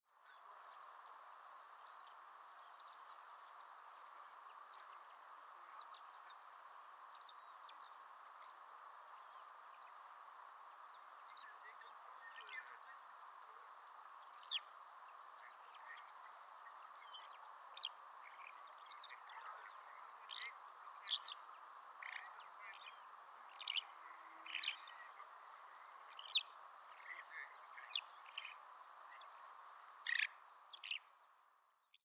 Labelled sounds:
Red-throated Pipit (Anthus cervinus)
- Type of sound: flight call
- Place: Telpost Vogelwacht Uden (near Schaijk), Landerd, Noord-Brabant, Netherlands
- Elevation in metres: 20
- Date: 2022-10-10 09:50